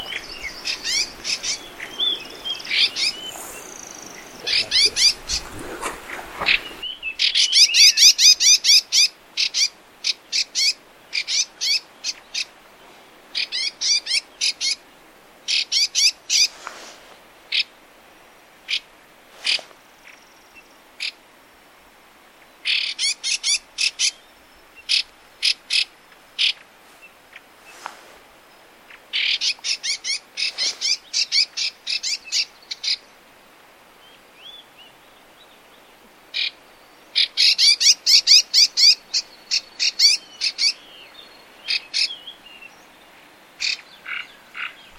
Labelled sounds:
Brown Parrotbill (Cholornis unicolor)
- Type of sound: call
- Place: Erlangshan, Sichuan, China
- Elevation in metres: 2600
- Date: 2015-06-08 11:00